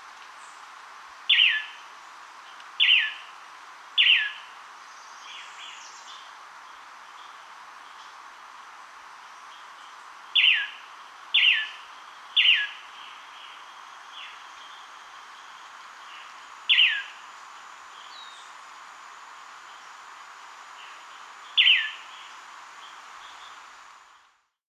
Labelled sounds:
Yungas Manakin (Chiroxiphia boliviana)
- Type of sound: call